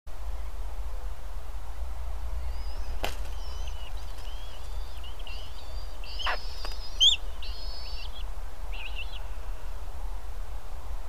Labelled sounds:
Black-winged Kite (Elanus caeruleus)
- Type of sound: begging call, call
- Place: espartinas, sevilla, andalucía, Spain
- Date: 2017-03-18